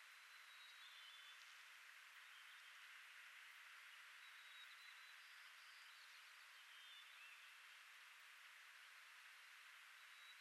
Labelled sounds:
Slate-colored Fox Sparrow (Passerella schistacea)
- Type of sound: song